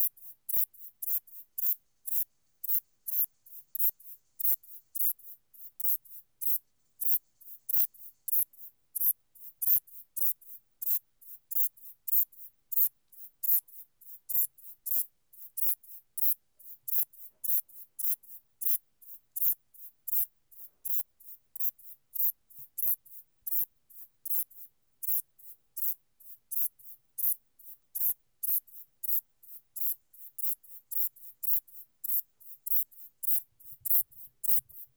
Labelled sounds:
Ephippiger diurnus
- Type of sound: calling song